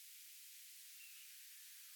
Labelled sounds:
Common Ringed Plover (Charadrius hiaticula)
- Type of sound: nocturnal flight call
- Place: Nijmegen, Nijmegen, Gelderland, Netherlands
- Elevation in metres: 30
- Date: 2020-08-27 04:19